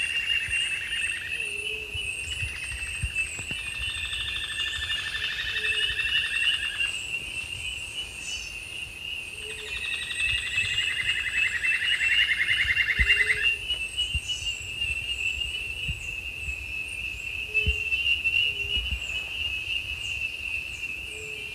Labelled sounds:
Black-banded Woodcreeper (Dendrocolaptes picumnus)
- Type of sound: song